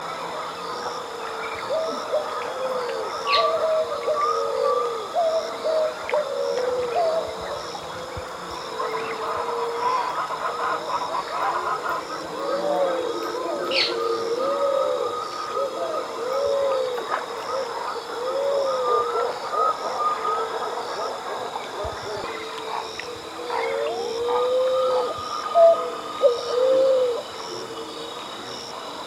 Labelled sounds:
Picazuro Pigeon (Patagioenas picazuro)
- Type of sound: song
- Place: Pantanal, Pixaim area, Mato Grosso, Brazil
- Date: 2005-07-30 06:15
- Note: ID certainty 100%. (Archiv. tape 377 side B track 43 seq. A)